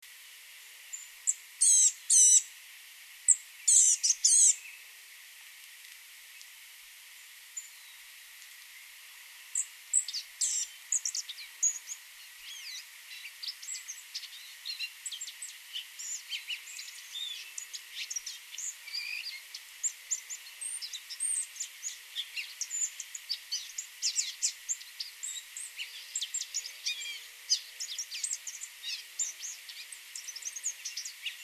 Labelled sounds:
Blue-grey Gnatcatcher (Polioptila caerulea)
- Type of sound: song
- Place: Huntingdon Valley, PA, United States
- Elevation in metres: 50
- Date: 2013-04-28 13:30